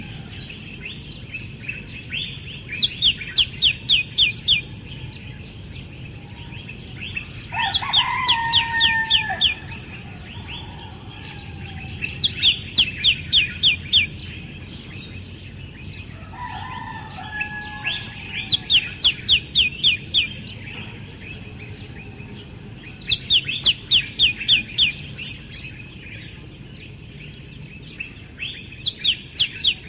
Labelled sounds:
Splendid Sunbird (Cinnyris coccinigastrus)
- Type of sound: song
- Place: Lower Hill, University of Ghana, Legon, Ghana